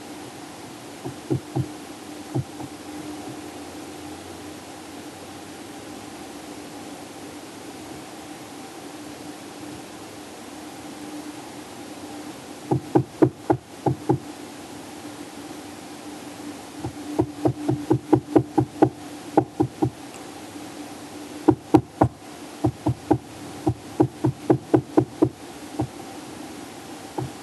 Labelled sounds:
Black Woodpecker (Dryocopus martius)
- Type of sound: drumming